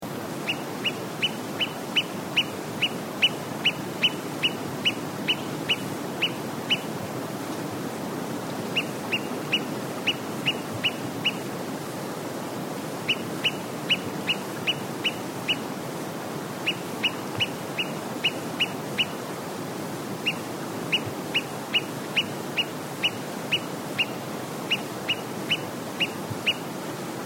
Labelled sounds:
Smoke-colored Pewee (Contopus fumigatus)
- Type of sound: call
- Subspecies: brachyrhynchus
- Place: Bolivia Río Escalera lower camp, Tariquia, Tarija, Bolivia
- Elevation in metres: 2000
- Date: 1992-09-27 16:15